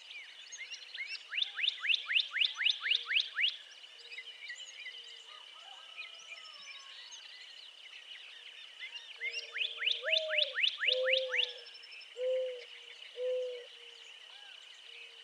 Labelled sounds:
Pyrrhuloxia (Cardinalis sinuatus)
- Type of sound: song